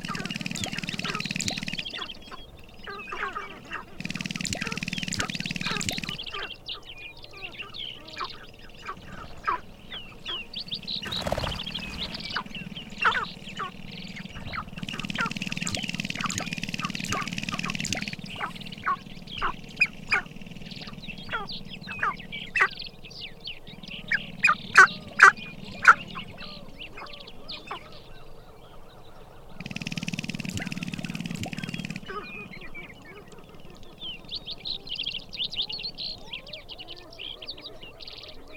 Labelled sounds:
Sharp-tailed Grouse (Tympanuchus phasianellus)